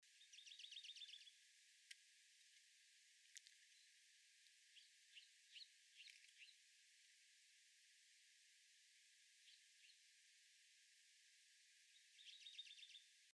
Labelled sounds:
Canyon Towhee (Melozone fusca)
- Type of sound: song
- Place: Arteaga, Coahuila de Zaragoza, Mexico
- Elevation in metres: 2100
- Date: 2018-03-30 09:30